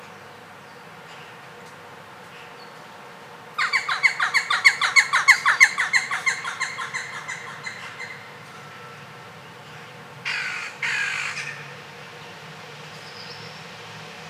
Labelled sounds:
Western Jackdaw (Coloeus monedula)
- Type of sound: flight call
- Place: Montpellier, Hérault, Occitanie, France
- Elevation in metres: 40
- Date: 2023-09-11 08:26